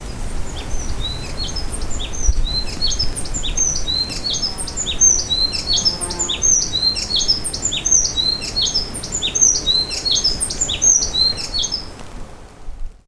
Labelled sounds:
Timberline Wren (Thryorchilus browni)
- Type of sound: song
- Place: Villa Mills, Costa Rica
- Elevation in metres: 3000
- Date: 2017-07-24 07:00
- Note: Bird calling naturally